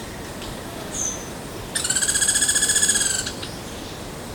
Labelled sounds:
Sepia-capped Flycatcher (Leptopogon amaurocephalus)
- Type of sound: song
- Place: PP Urugua-i, Misiones, Argentina
- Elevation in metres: 320
- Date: 2018-12-02 11:30